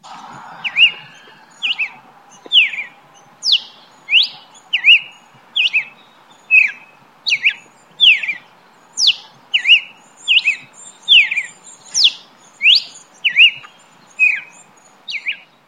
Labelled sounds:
Red-crested Cardinal (Paroaria coronata)
- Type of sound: song
- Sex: male
- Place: Ibirapuera Park, São Paulo city, São Paulo State, Brazil
- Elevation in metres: 750
- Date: 2012-01-05 09:00
- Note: Introduced species